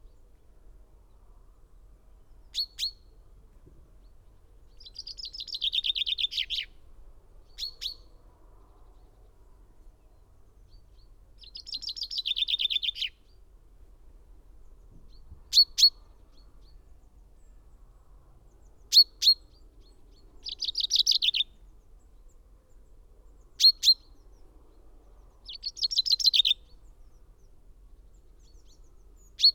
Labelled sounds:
Common Chaffinch (Fringilla coelebs)
- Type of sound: call, song
- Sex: male
- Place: Ryedale (near West Lutton), North Yorkshire, England, United Kingdom
- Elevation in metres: 100
- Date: 2015-02-11 08:27